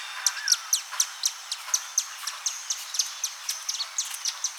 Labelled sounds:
Short-tailed Swift (Chaetura brachyura)
- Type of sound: call, flight call
- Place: Canopy Tower, Panama
- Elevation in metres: 220
- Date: 2022-11-26 07:30